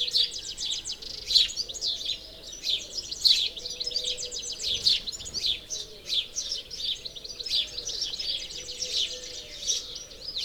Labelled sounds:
Eurasian Tree Sparrow (Passer montanus)
- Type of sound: call